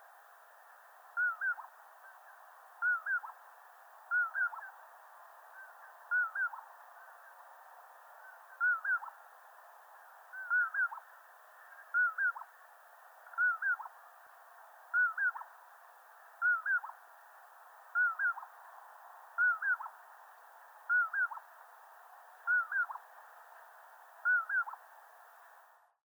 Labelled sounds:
Common Poorwill (Phalaenoptilus nuttallii)
- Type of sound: song